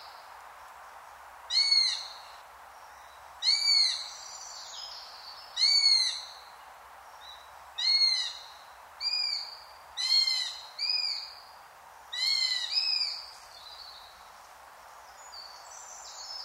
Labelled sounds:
Eurasian Sparrowhawk (Accipiter nisus)
- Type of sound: Calls of fledgelings